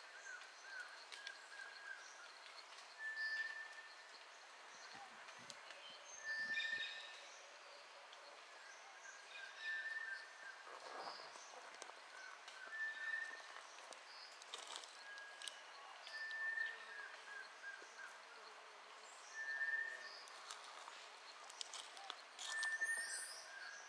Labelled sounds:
Cinereous Tinamou (Crypturellus cinereus)
- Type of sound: song